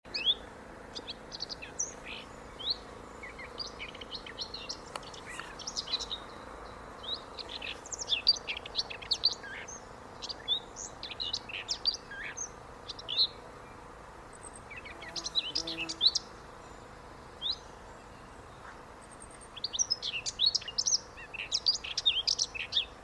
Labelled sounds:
Common Whitethroat (Curruca communis)
- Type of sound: song, subsong
- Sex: male
- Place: Genneper Parken, Eindhoven, Noord-Brabant, Netherlands
- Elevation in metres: 20